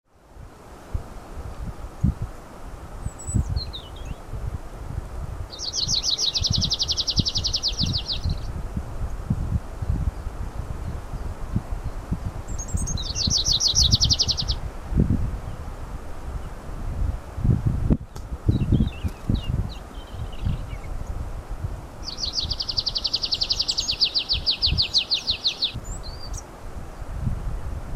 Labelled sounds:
Tree Pipit (Anthus trivialis)
- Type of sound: song
- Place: Tuzla, Bosnia Herzegovina
- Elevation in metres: 380
- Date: 2017-09-17 16:00
- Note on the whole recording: Prugasta trepteljka